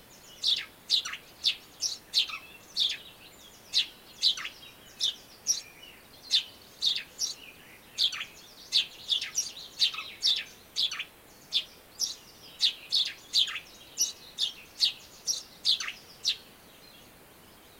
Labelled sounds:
Eurasian Tree Sparrow (Passer montanus)
- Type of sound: call